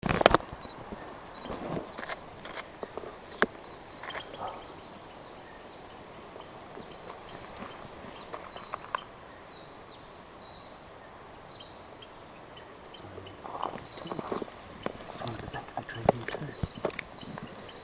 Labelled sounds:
Pacific Robin (Petroica pusilla)
- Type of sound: call
- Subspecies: kleinschmidti
- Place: Fiji Savusavu, Northern Division, Fiji
- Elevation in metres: 50
- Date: 2013-06-16 07:30